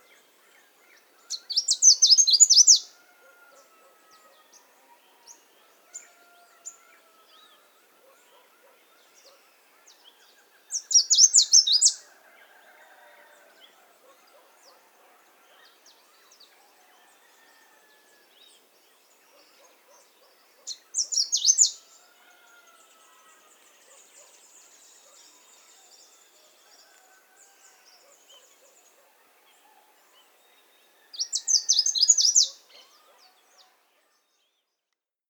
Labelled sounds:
Chestnut-capped Warbler (Basileuterus delattrii)
- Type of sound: song